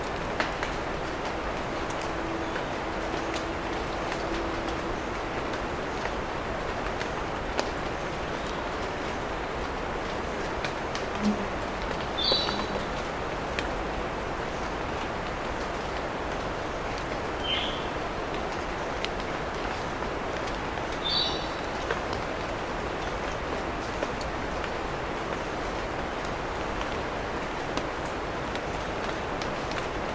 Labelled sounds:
Andean Solitaire (Myadestes ralloides)